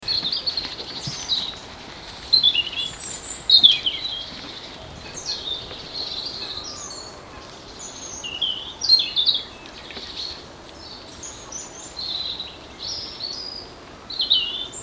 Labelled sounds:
European Robin (Erithacus rubecula)
- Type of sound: song
- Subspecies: rubecula
- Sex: male
- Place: Le Teich, Gironde, Aquitaine, France
- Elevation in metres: 0
- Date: 2013-10-01 10:30
- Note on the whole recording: Bird singing from a small tree in a delta, perched above the track and visible among the foliage. Oak trees, willow trees and reeds around a lagoon